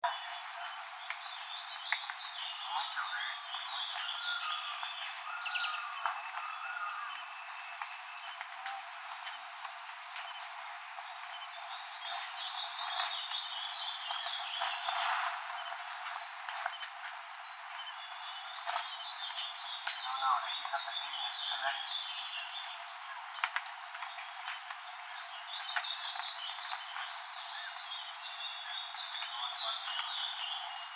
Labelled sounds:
Glistening-green Tanager (Chlorochrysa phoenicotis)
- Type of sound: song
- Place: Distrito Metropolitano de Quito, Pichincha, Ecuador
- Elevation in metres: 1900
- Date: 2014-07-08 11:30